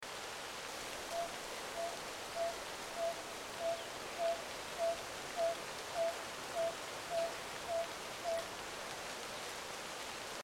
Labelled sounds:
Miombo Pied Barbet (Tricholaema frontata)
- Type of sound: song
- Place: Dzalanyama Forest Reserve, Lilongwe, Central Region, Malawi
- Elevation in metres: 1200
- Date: 2023-09-25